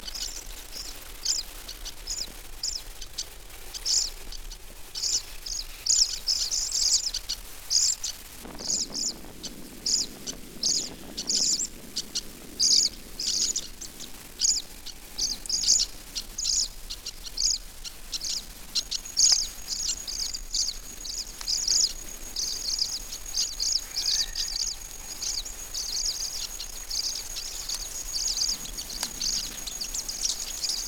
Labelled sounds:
Tepui Parrotlet (Nannopsittaca panychlora)
- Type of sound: flight call
- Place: Upper escalera, Bolivar, Venezuela
- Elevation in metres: 1000
- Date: 1994-10-20 09:00
- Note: ID certainty 100%. (Archiv. tape 13 side A track 25 seq. A)